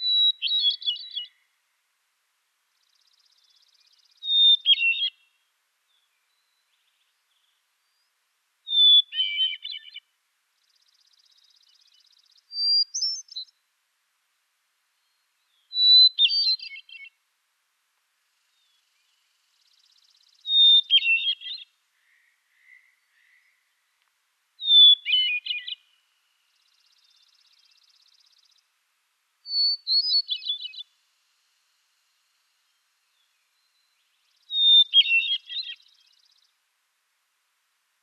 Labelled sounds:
Hermit Thrush (Catharus guttatus)
- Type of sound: song